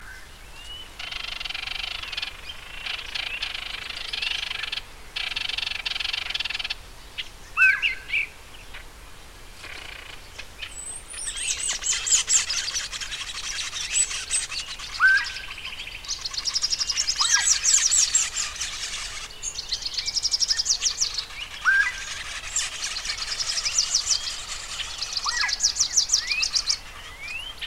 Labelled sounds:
Rusty Sparrow (Aimophila rufescens)
- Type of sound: call
- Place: Cerro de San Juan, Nayarit, Mexico
- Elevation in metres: 1000
- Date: 2002-04-06 08:30
- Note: ID certainty 100%. (Archiv. tape 147 side A track 25 seq. B)